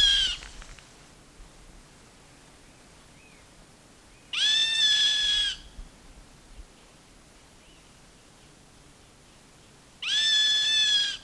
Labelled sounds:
White-throated Hawk (Buteo albigula)
- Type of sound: call